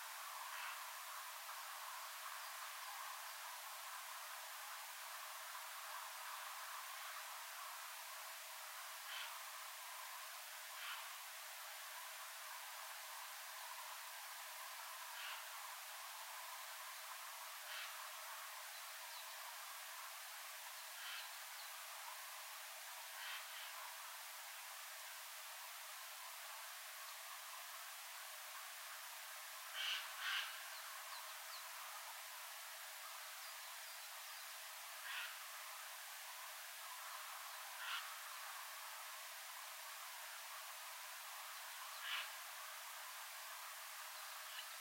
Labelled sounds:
Eurasian Jay (Garrulus glandarius)
- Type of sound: call